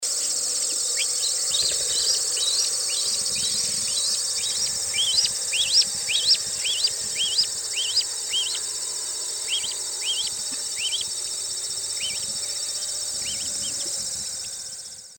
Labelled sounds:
Brazilian Teal (Amazonetta brasiliensis)
- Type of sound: flight call
- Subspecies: ipecutiri
- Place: Barra do Quaraí, Brazil
- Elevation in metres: 50
- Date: 2004-08-27 17:41
- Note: Espinilho parkland. Three birds taking off from a pond beside the road